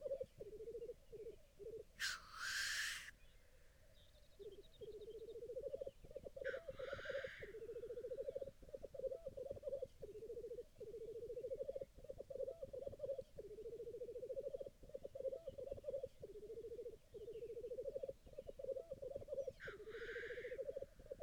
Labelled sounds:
Black Grouse (Lyrurus tetrix)